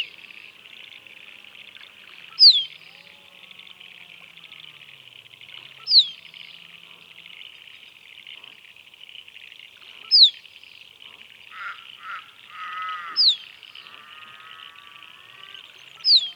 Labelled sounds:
Musk Duck (Biziura lobata)